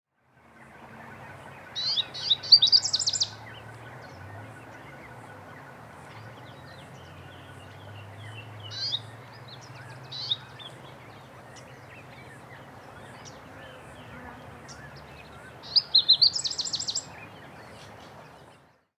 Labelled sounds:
White-bellied Sunbird (Cinnyris talatala)
- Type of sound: call, song
- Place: Mogalakwena (near Melk River), Waterberg District Municipality, Limpopo, South Africa
- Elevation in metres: 1200
- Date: 2023-09-11 08:30